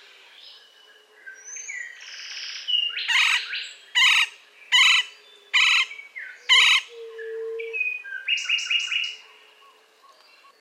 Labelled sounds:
Gila Woodpecker (Melanerpes uropygialis)
- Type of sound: call